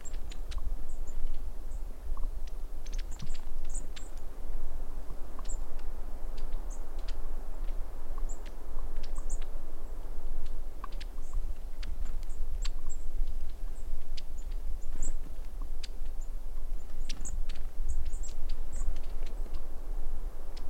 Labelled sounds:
Long-tailed Tit (Aegithalos caudatus)
- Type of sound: call